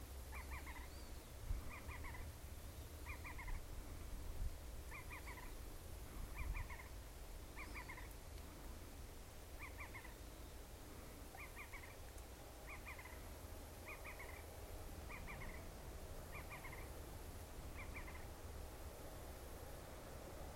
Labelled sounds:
Unicolored Tapaculo (Scytalopus unicolor)
- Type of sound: song
- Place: KM158, just W of Abra El Gavilan, dpto. Cajamarca, Peru
- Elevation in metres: 3027
- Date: 2011-06-24 16:53
- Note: Natural vocalisation. Distance to mic. 15m, seen after rec